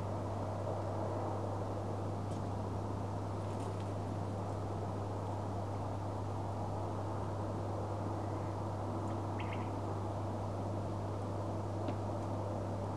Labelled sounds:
Common Quail (Coturnix coturnix)